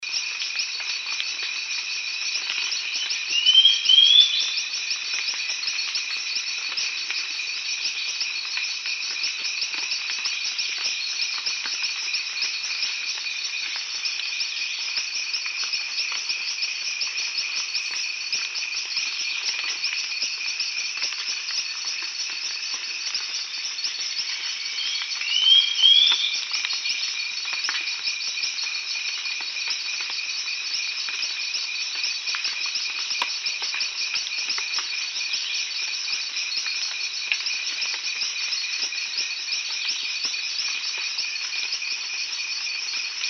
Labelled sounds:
Olivaceous Flatbill (Rhynchocyclus olivaceus)
- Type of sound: call
- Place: Reserva Extrativista Alto Juruá. Foz do Tejo, Brazil
- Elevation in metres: 220
- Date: 1999-09-29 06:33